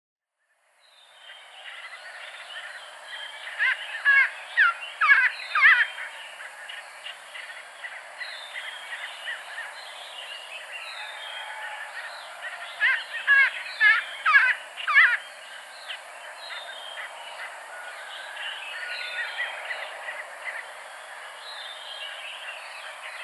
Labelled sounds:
Yellow-bellied Greenbul (Chlorocichla flaviventris)